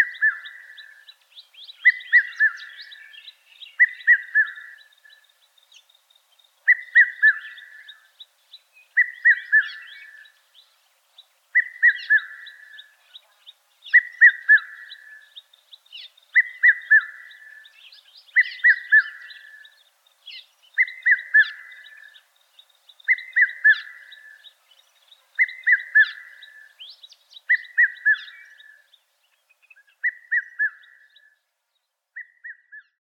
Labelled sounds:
Red-chested Cuckoo (Cuculus solitarius)
- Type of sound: call